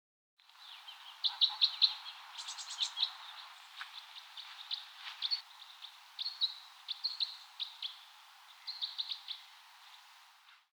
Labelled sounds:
Red Crossbill (Loxia curvirostra)
- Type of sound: call
- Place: Saanichton, British Columbia, Canada
- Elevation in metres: 60
- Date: 2019-07-12 07:30